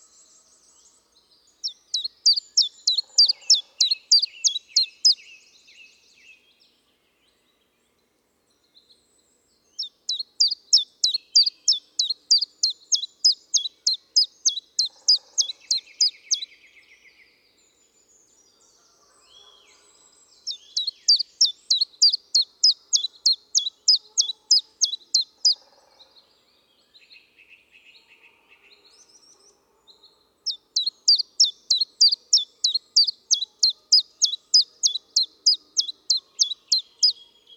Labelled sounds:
Common Chiffchaff (Phylloscopus collybita)
- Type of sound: song